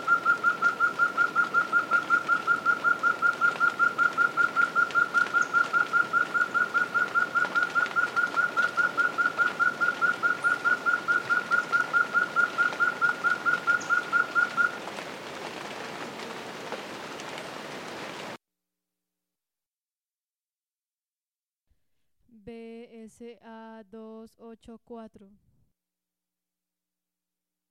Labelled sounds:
Schwartz's Antthrush (Chamaeza turdina)
- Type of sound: song